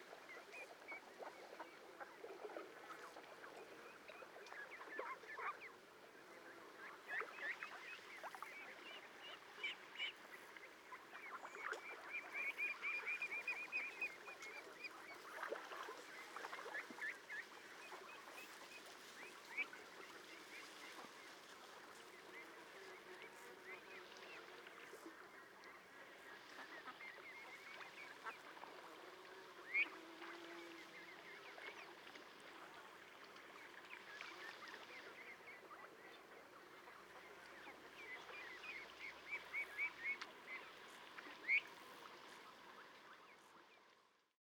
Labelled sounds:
Mallard (Anas platyrhynchos)
- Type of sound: call
- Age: juvenile
- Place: Ryholm, Västergötland, Sweden
- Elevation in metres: 90
- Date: 2016-07-22 11:52